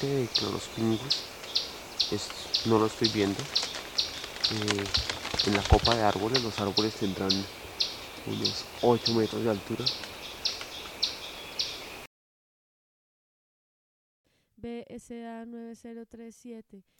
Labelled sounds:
Common Bush Tanager (Chlorospingus flavopectus)